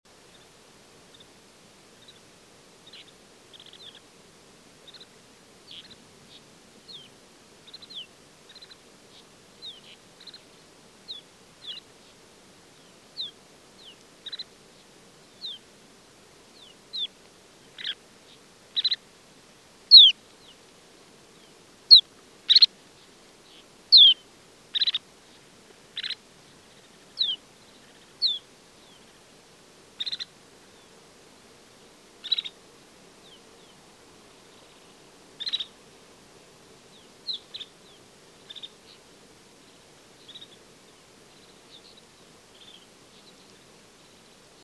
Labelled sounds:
Snow Bunting (Plectrophenax nivalis)
- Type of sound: flight call, nocturnal flight call
- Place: Beinn MacDuibh, Am Mhonaidh Ruadh, Scotland, United Kingdom
- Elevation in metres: 1300
- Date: 2022-03-28 05:49
- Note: A nocturnal flypast by the species on breeding grounds